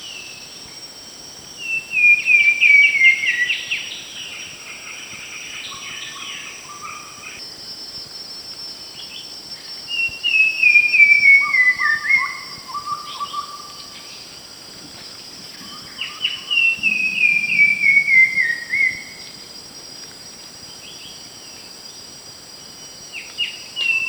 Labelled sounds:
Rufous-crowned Babbler (Malacopteron magnum)
- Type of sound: call, duet, song
- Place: Peninsular Malaysia (near Simpang Pertang), Negeri Sembilan, Malaysia
- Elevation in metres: 110
- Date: 1984-08-02 12:00
- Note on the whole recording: Duet of two birds, in lower middle storey of primary forest patch. Thunderstorm approaching